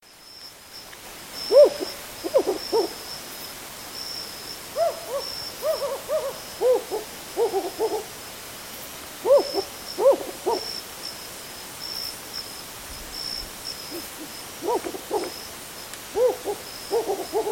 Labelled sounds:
African Wood Owl (Strix woodfordii)
- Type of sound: call, duet
- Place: Fish River war graves, Bathurst district, Eastern Cape, South Africa
- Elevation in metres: 150
- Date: 2018-07-21 18:09
- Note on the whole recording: At least three out of four birds calling. Male call is lower-pitched